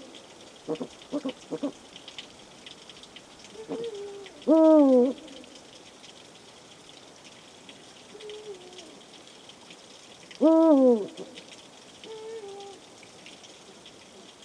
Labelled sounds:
Eurasian Eagle-Owl (Bubo bubo)